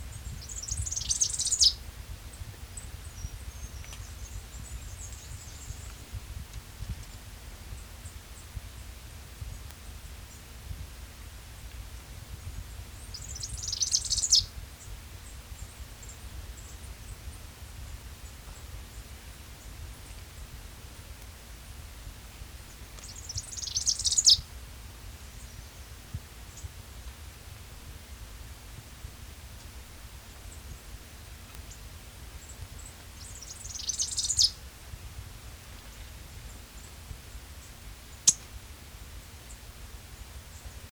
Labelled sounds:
Citrine Warbler (Myiothlypis luteoviridis)
- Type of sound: song